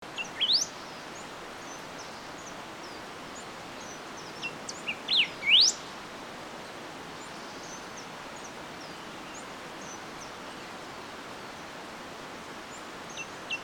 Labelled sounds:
Golden-billed Saltator (Saltator aurantiirostris)
- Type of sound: song
- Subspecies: albociliaris
- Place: Lamay, Peru
- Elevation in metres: 3060
- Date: 2010-01-15 08:30